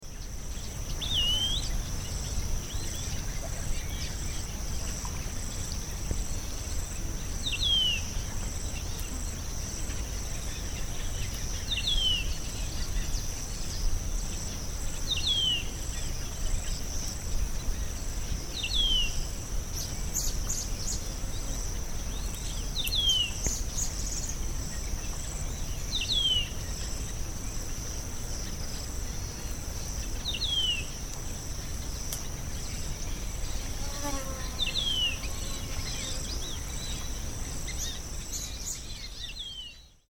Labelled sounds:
Yellow-throated Longclaw (Macronyx croceus)
- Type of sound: song
- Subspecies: croceus
- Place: Réserve de la Rusizi, Burundi
- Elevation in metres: 770
- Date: 2011-02-05 08:40